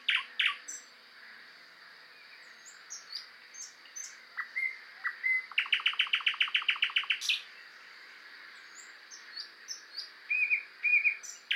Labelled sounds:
Thrush Nightingale (Luscinia luscinia)
- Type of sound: song